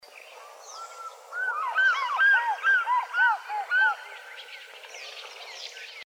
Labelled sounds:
African Fish Eagle (Haliaeetus vocifer)
- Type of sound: call
- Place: Lake Mburo National Park, Kiruhura, Western Region, Uganda
- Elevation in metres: 1300
- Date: 2015-02-23 07:32
- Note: Habitat: lake, accacia savanna